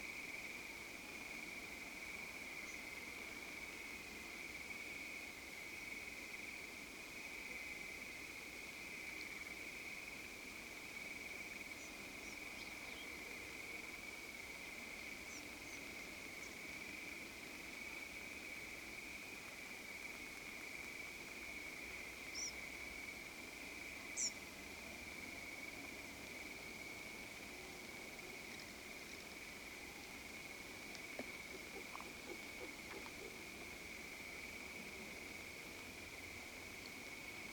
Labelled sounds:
European Pied Flycatcher (Ficedula hypoleuca)
- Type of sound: nocturnal flight call
- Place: Beaumont Saint-Cyr, Vienne, Nouvelle-Aquitaine, France
- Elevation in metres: 130
- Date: 2019-08-24 03:30
- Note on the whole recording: Nocturnal migrants, >= 2 birds